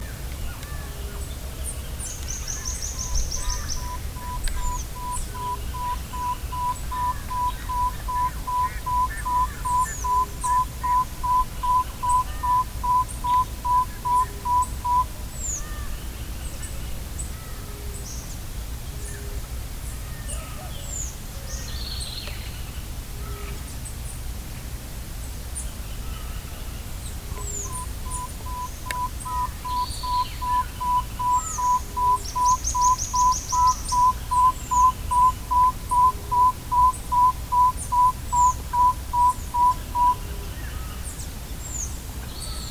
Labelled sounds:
Spotted Bamboowren (Psilorhamphus guttatus)
- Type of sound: song
- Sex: male
- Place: Siderópolis, Santa Catarina state, Brazil
- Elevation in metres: 180
- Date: 2014-08-09 09:00
- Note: On lianas and bamboo stumps. Recorder: Panasonic RR-US300